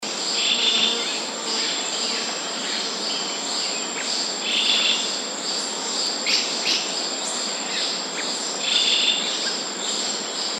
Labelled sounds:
Fulvous-vented Euphonia (Euphonia fulvicrissa)
- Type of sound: call
- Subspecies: omissa
- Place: RNA El Paujil, Serrania de las Quinchas, Santander, Colombia
- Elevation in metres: 270
- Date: 2007-11-30 08:10